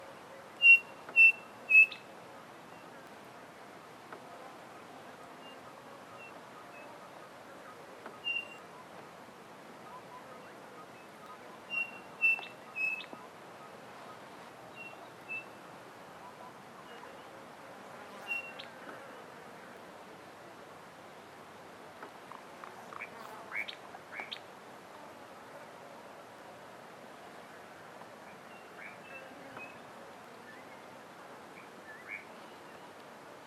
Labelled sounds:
Chinspot Batis (Batis molitor)
- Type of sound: song
- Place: Port Alfred, Western District, Eastern Cape, South Africa
- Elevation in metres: 80
- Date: 2019-08-10 14:00
- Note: Bird heard calling from thick bush on a hillside in late winter